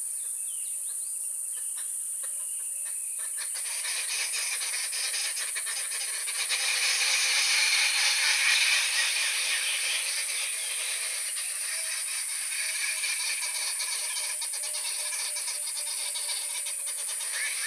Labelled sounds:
Green Wood Hoopoe (Phoeniculus purpureus)
- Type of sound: call